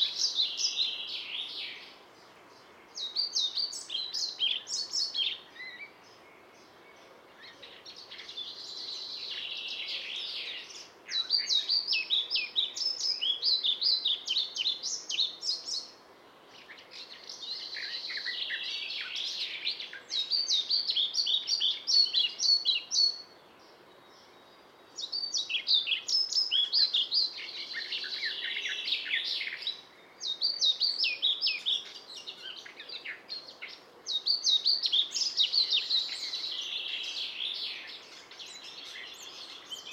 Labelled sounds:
European Pied Flycatcher (Ficedula hypoleuca)
- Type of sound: song